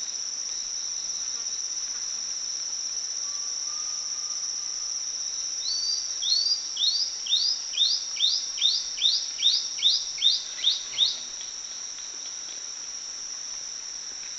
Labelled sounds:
Plain-throated Antwren (Isleria hauxwelli)
- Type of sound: song